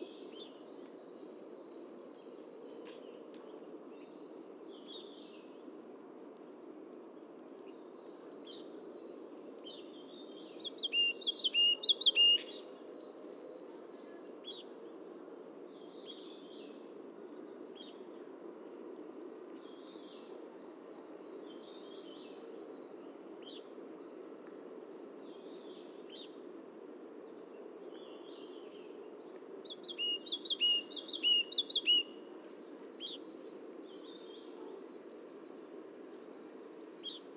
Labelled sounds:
Yellow-cheeked Tit (Machlolophus spilonotus)
- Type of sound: song